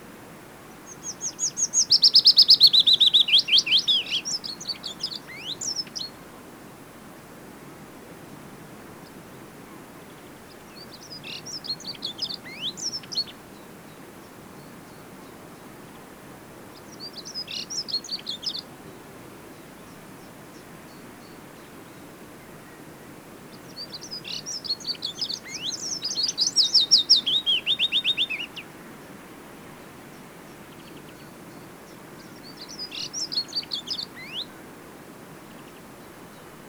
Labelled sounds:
Willow Warbler (Phylloscopus trochilus)
- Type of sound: song